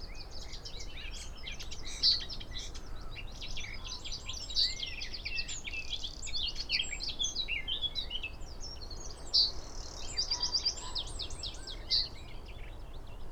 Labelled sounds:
Eurasian Blackcap (Sylvia atricapilla)
- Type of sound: song